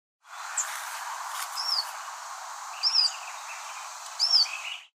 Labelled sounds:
Collared Sunbird (Hedydipna collaris)
- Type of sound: call
- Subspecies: elachior
- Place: Msambweni, Kenya
- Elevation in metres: 20
- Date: 2012-02-11 07:30
- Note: Mangrove and thicket along a tidal creek